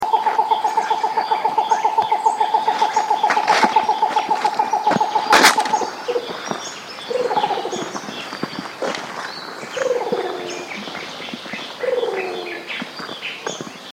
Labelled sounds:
Great Blue Turaco (Corythaeola cristata)
- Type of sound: song
- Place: Ruhija, Bwindi Impenetrable Forest, Kisoro, Western Region, Uganda
- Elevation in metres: 2400
- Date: 2014-01-20